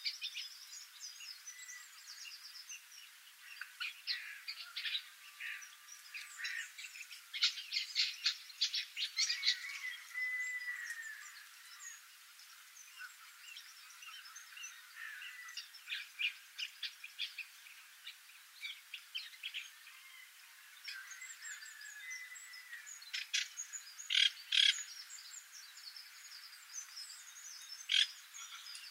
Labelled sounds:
Eurasian Reed Warbler (Acrocephalus scirpaceus)
- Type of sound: Subsong